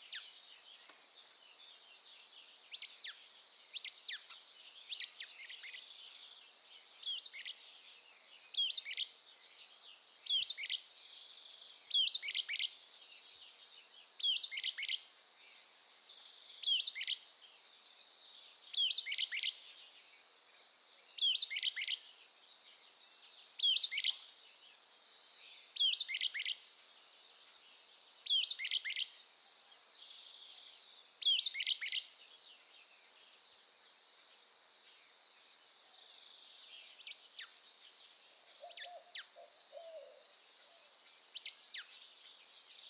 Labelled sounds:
Sulphur-bellied Flycatcher (Myiodynastes luteiventris)